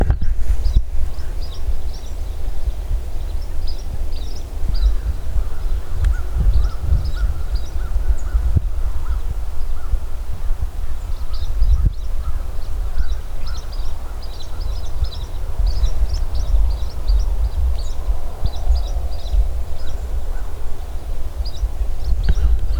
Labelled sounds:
American Tree Sparrow (Spizelloides arborea)
- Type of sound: call, Flock making TEE-YUP and other calls
- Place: Wells Township (near Escanaba), Delta County, Michigan, United States
- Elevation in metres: 220
- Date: 2023-12-11 10:30